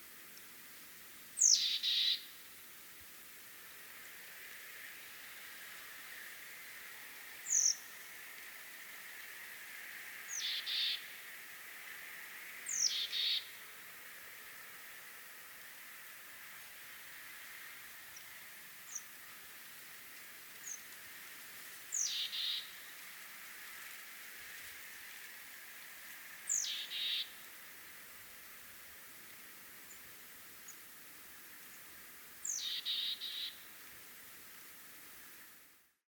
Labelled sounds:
Mexican Chickadee (Poecile sclateri)
- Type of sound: call